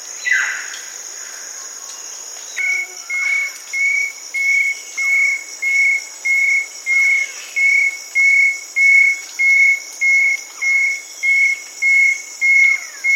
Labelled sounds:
Rondonia Bushbird (Clytoctantes atrogularis)
- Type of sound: song